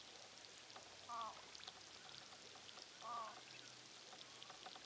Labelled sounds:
Great Crested Grebe (Podiceps cristatus)
- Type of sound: nocturnal flight call
- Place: Ögiy, Ulziit, Arkhangai, Mongolia
- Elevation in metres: 1300
- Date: 2022-09-09 06:00